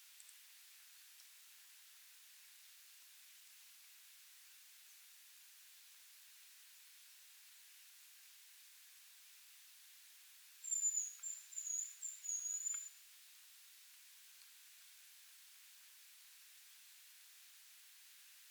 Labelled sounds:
Hazel Grouse (Tetrastes bonasia)
- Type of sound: song